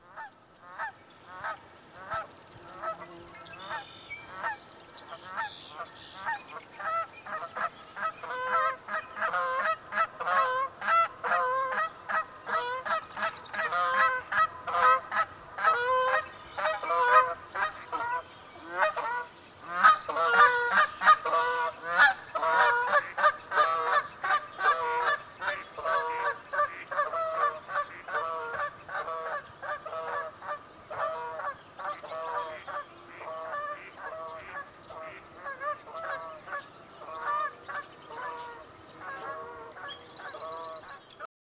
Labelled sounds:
Canada Goose (Branta canadensis)
- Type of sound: call
- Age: adult
- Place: Coquitlam, Metro Vancouver, British Columbia, Canada
- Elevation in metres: 0
- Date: 2003-04-27 09:30